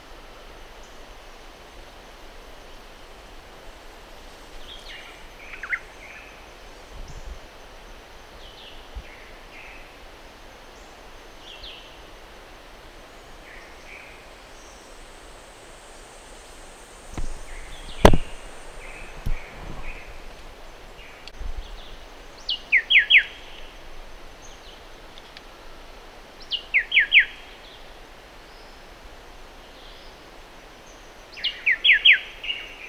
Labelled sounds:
Long-billed Wren (Cantorchilus longirostris)